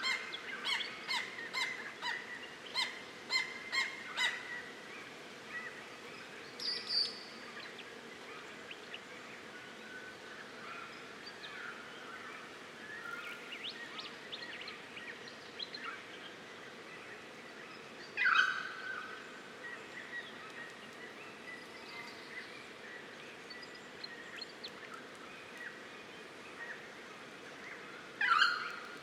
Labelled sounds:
Noisy Friarbird (Philemon corniculatus)